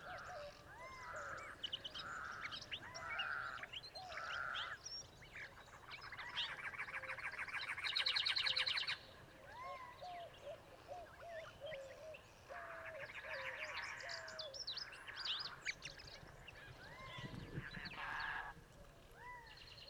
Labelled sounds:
Curve-billed Thrasher (Toxostoma curvirostre)